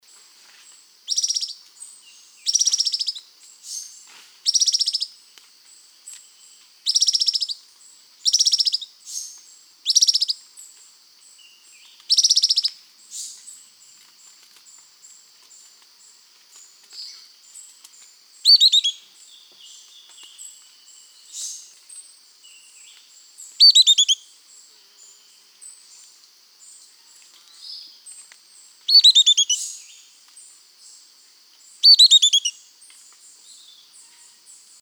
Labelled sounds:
Scaled Antbird (Drymophila squamata)
- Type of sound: st3 descending trill, st4 fast trill
- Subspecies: stictocorypha
- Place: Ubatuba, SP. Folha Seca, Brazil
- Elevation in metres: 30
- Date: 2001-06-14 09:52
- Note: Lowland secondary growth. Both calls by the same bird. Unfortunately I interrupted my commentary on seeing a snake and did not mention the sex of the bird calling